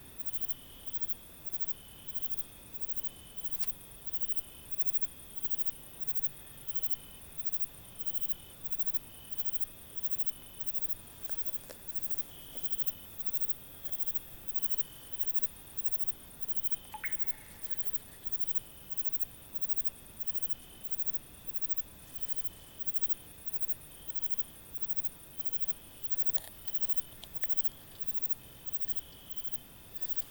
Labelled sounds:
Platycleis grisea
- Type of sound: calling song
- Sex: male
- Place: Bosco di Sant'Agostino o Panfilia (near Sant'Agostino), Provincia di Ferrara, Emilia-Romagna, Italy
- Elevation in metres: 30
- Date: 2022-07-19 23:30